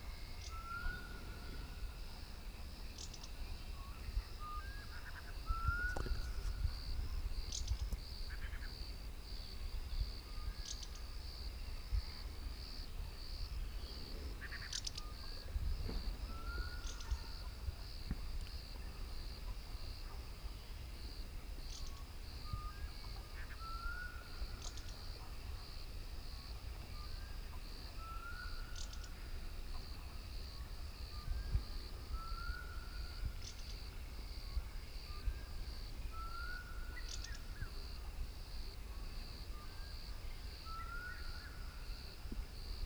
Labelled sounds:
Black Cuckoo (Cuculus clamosus)
- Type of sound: call